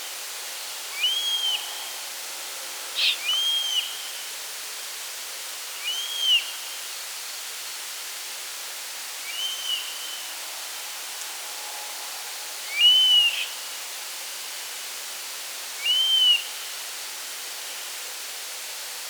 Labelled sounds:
Eurasian Stone-curlew (Burhinus oedicnemus)